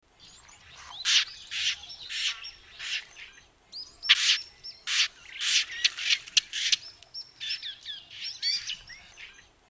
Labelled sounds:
Little Weaver (Ploceus luteolus)
- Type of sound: begging call, call
- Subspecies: luteolus
- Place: Gambela, Dembidolo Road, Ethiopia
- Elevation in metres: 550
- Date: 2014-12-15 07:45
- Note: calls from a fully fledged juvenile bird following a female low through dense dry forest